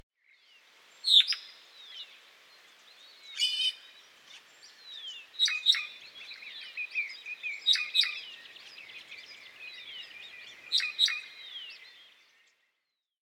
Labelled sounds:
White-fronted Honeyeater (Purnella albifrons)
- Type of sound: song
- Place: Nombinnie Nature Reserve, Euabalong, New South Wales, Australia
- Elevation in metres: 160
- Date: 2013-10-11 08:00